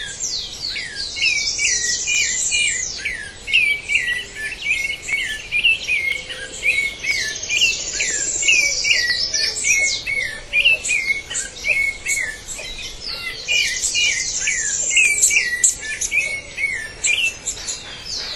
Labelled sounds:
Rufous-bellied Thrush (Turdus rufiventris)
- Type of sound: song